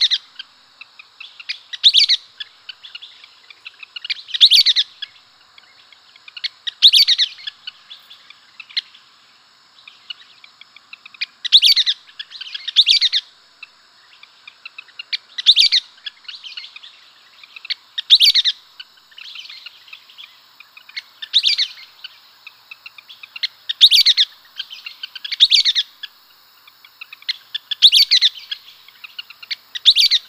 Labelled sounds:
Western Kingbird (Tyrannus verticalis)
- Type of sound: dawn song